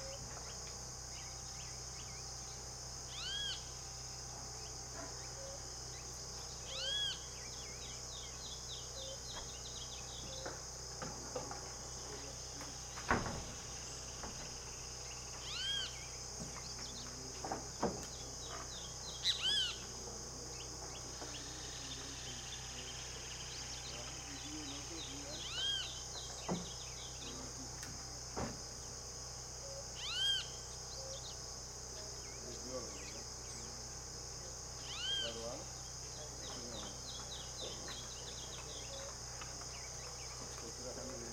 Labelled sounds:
Olive-crowned Yellowthroat (Geothlypis semiflava)
- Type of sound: song